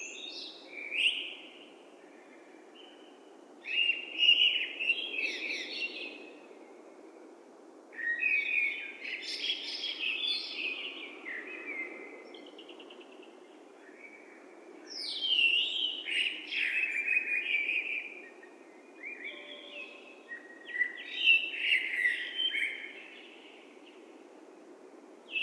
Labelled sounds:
Chinese Blackbird (Turdus mandarinus)
- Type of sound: dawn song